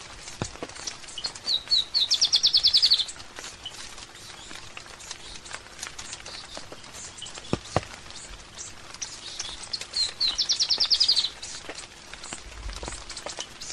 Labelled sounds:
Black-crested Warbler (Myiothlypis nigrocristata)